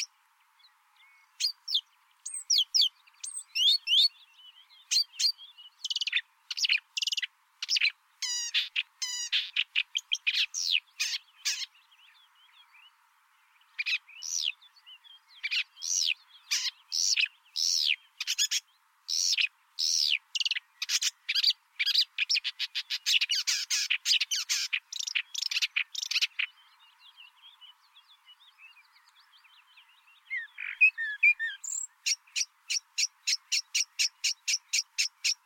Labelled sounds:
Marsh Warbler (Acrocephalus palustris)
- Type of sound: song